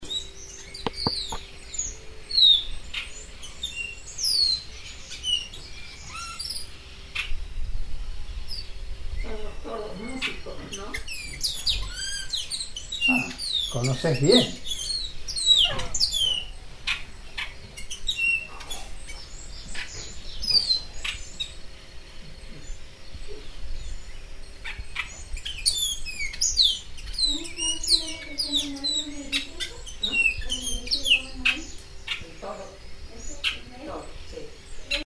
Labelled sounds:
Greyish Baywing (Agelaioides badius)
- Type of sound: song
- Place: Estancia Virocay, Virasoro, Corrientes, Argentina
- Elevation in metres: 80
- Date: 2011-11-24